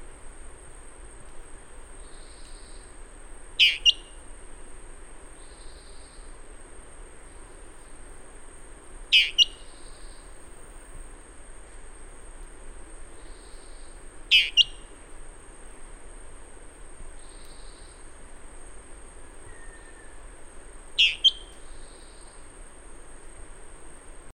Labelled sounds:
Dwarf Tyrant-Manakin (Tyranneutes stolzmanni)
- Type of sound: song